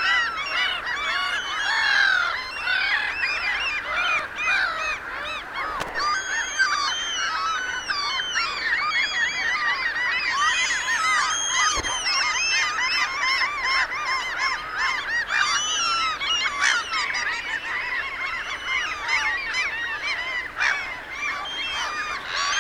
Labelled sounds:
Common Gull (Larus canus)
- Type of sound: call